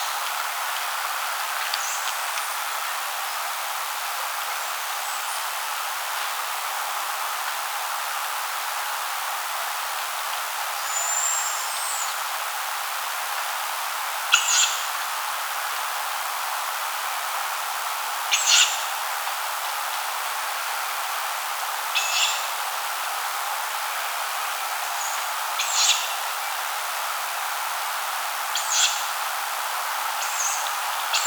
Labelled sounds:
Tawny Owl (Strix aluco)
- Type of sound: begging call
- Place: Lesopark Shcholokovskiy Khutor (near Nizhnij Novgorod), Nizhny Novgorod Urban Okrug, Nizhegorodskaya oblast', Russian Federation
- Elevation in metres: 160
- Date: 2020-05-09 21:27